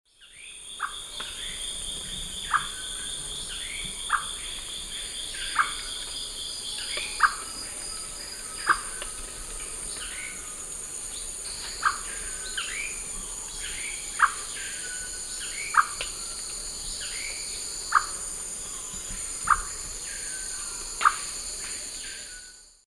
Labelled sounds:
Rusty-belted Tapaculo (Liosceles thoracicus)
- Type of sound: call
- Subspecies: erithacus
- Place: Sucumbíos: 'La Selva Jungle Lodge', n bank Río Napo, Ecuador
- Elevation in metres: 220